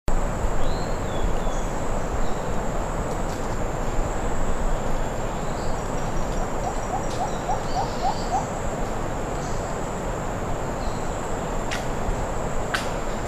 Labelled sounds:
Amboyna Cuckoo-Dove (Macropygia amboinensis)
- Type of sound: song
- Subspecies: amboinensis
- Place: Bara Village, Buru, Moluccas, Indonesia
- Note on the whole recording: Recorded in October 2012 by James Eaton